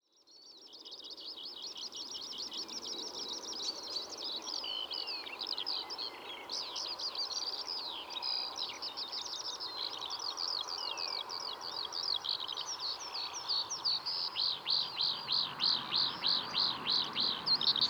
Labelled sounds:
Eurasian Skylark (Alauda arvensis)
- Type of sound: song
- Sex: male
- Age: adult
- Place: Sandemar, Sweden
- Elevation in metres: 10
- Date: 2023-04-23 06:30
- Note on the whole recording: Male singing over meadows on breeding territory